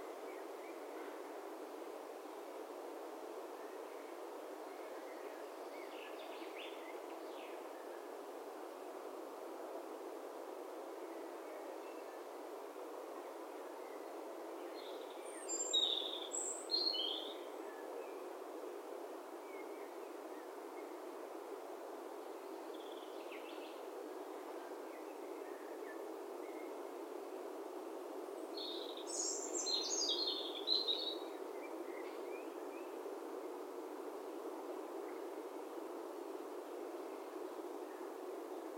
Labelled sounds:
European Robin (Erithacus rubecula)
- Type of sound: song